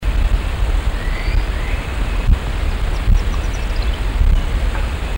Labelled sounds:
Streak-capped Spinetail (Cranioleuca hellmayri)
- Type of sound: Song
- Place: Estacion San Lorenzo arriba (PNN Sierra Nevada de Santa Marta), Vereda San Lorenzo, Mpio San Lorenzo, Magdalena, Colombia
- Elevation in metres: 2300
- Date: 2000-11-02